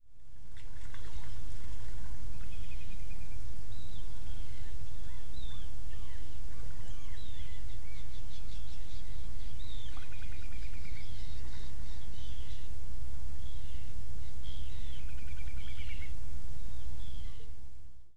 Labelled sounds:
Eurasian Whimbrel (Numenius phaeopus)
- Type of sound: call, flight call
- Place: Robertsfors Ö, Robertsfors Municipality, Västerbottens län, Sweden
- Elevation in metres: 0
- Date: 2022-07-17 22:00